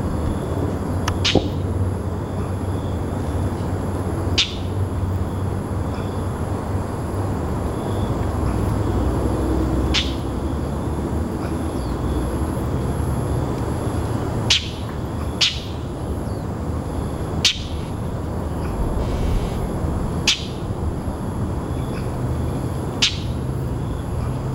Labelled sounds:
Oriental Dollarbird (Eurystomus orientalis)
- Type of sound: call